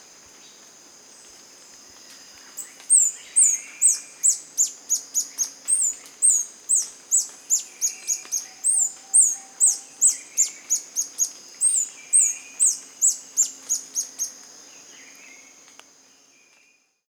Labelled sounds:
Reddish Hermit (Phaethornis ruber)
- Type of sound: song